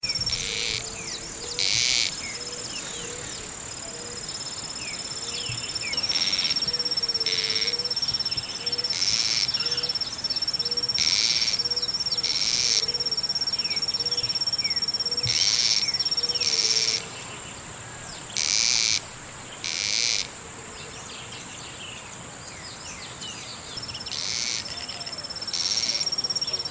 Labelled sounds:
Snail Kite (Rostrhamus sociabilis)
- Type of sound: song
- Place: Passo Fundo, Rio Grande do Sul, Brazil
- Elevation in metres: 650
- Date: 2013-11-07 12:30